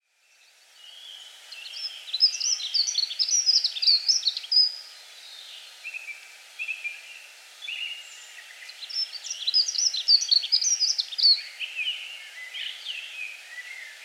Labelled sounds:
Dunnock (Prunella modularis)
- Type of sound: song
- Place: Vanhankaupunginlahti, Helsinki, Uusimaa, Finland
- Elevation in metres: 0
- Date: 2020-04-16 20:00